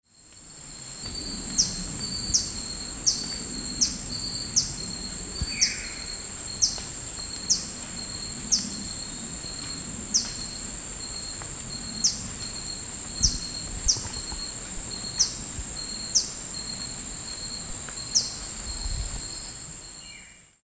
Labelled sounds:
Tooth-billed Hummingbird (Androdon aequatorialis)
- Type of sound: song
- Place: Esmeraldas: Playa de Oro, village and vicinity, Río Santiago, Ecuador
- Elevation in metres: 120
- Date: 1997-04-25